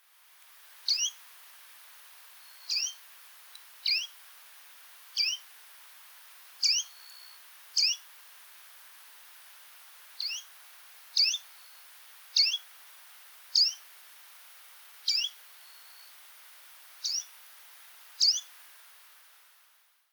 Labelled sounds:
Pallas's Leaf Warbler (Phylloscopus proregulus)
- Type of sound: call
- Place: Phou Sam Soum (pine forest), Xiangkhouang Province, Laos
- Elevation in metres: 1800
- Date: 2021-01-19 17:45
- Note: Only seen very briefly, in pine trees at dusk